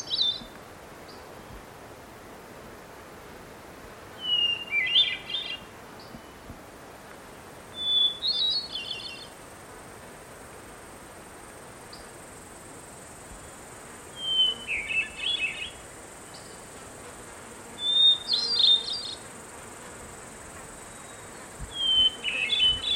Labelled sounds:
Hermit Thrush (Catharus guttatus)
- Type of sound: song